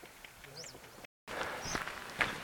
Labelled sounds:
Greenish Warbler (Phylloscopus trochiloides)
- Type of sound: call
- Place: Ottenby, Mörbylånga Municipality, Kalmar län, Sweden
- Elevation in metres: 0
- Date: 2023-09-12 08:00